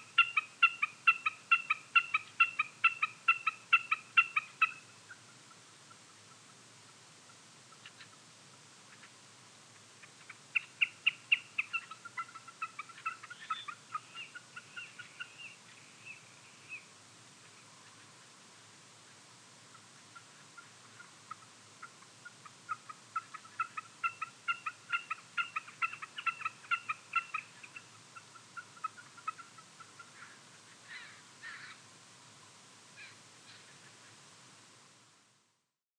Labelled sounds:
Common Snipe (Gallinago gallinago)
- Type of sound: song